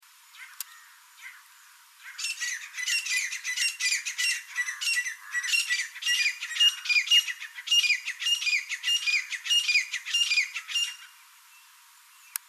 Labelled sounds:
Grey Francolin (Ortygornis pondicerianus)
- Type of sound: call
- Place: Kalapet, Villupuram, Tamil Nadu, India
- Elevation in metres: 30
- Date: 2014-09-01 18:00